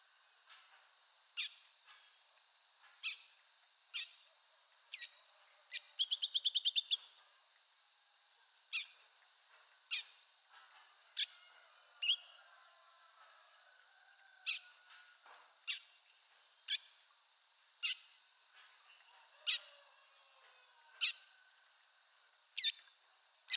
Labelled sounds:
White-throated Towhee (Melozone albicollis)
- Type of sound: call, song
- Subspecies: albicollis
- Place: Totontepec Villa de Morelos, Totontepec Villa de Morelos, Oaxaca, Mexico
- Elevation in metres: 1800
- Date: 2022-09-05 07:18